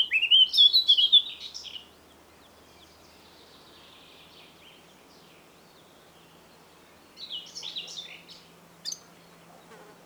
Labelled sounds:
Eurasian Blackcap (Sylvia atricapilla)
- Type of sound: song